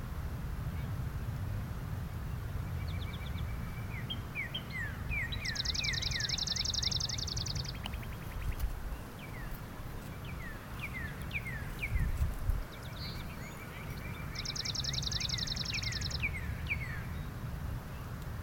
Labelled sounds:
Swamp Sparrow (Melospiza georgiana)
- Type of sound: song